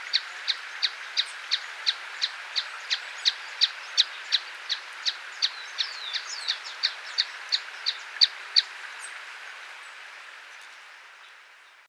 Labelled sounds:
Planalto Tapaculo (Scytalopus pachecoi)
- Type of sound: song